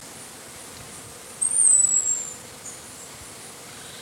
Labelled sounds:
Green-and-black Fruiteater (Pipreola riefferii)
- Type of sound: call
- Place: Dinira National Park, Lara, Venezuela
- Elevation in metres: 2400
- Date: 2000-07-23 10:00
- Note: ID certainty 100%. (Archiv. tape 111 side B track 44 seq. A)